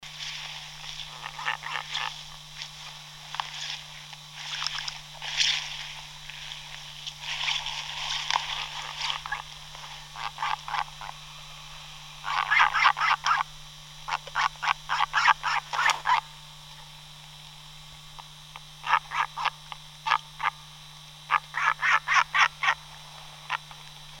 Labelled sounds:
Southern Royal Albatross (Diomedea epomophora)
- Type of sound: call
- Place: Campbell Island, New Zealand
- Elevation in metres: 250
- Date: 2000-12-02 09:00